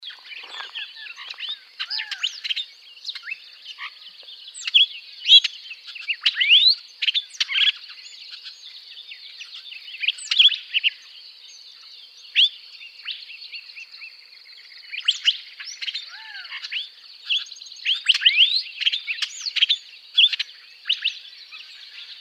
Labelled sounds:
Hooded Oriole (Icterus cucullatus)
- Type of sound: call, dawn song
- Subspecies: nelsoni
- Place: Portal, Arizona, United States
- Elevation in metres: 1400
- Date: 2014-07-03 04:44
- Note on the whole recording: song from low, deep inside the mesquites near but outside of nesting grove of trees; second recording of this individual on this date